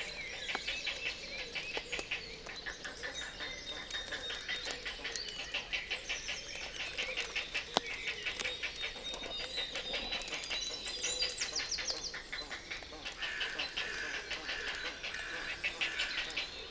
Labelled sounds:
Grey Heron (Ardea cinerea)